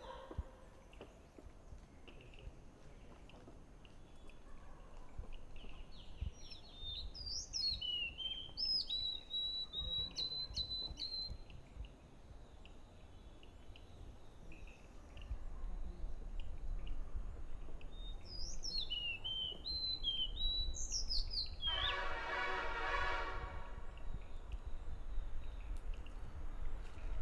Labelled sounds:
White-bellied Blue Robin (Sholicola albiventris)
- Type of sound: song